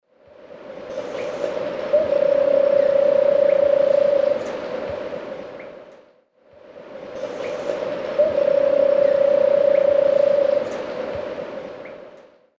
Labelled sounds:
Red-headed Barbet (Eubucco bourcierii)
- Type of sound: song
- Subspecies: orientalis
- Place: Napo: Cascada San Rafael ('Coca Falls'), Ecuador
- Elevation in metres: 1400